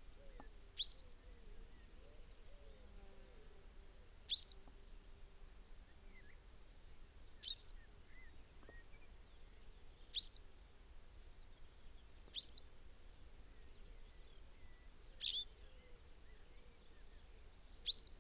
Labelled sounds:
Western Yellow Wagtail (Motacilla flava)